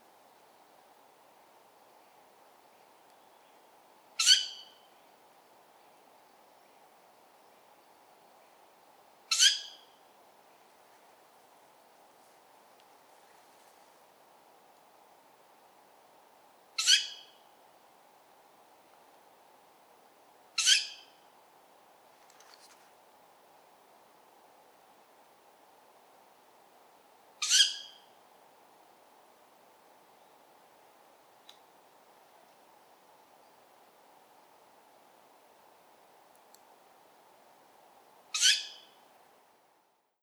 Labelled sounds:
Ural Owl (Strix uralensis)
- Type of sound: begging call